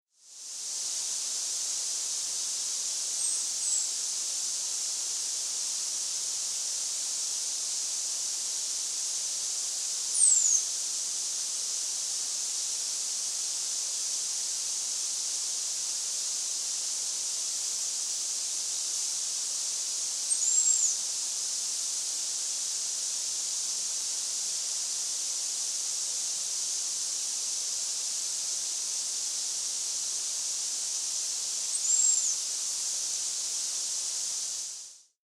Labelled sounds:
Purplish-mantled Tanager (Iridosornis porphyrocephalus)
- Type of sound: call
- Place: PN Tatamá, Montezuma trail near Pueblo Rico, Risaralda, Colombia
- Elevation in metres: 1600
- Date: 2010-01-01 17:30